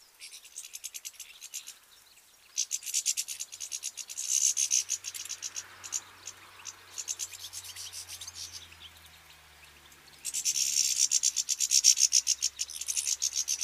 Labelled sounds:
European Goldfinch (Carduelis carduelis)